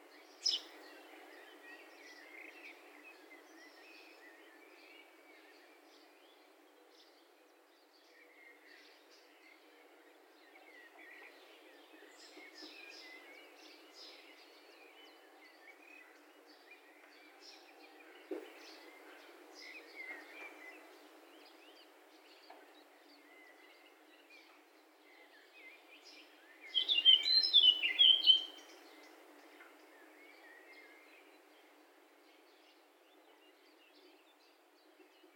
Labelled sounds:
House Sparrow (Passer domesticus)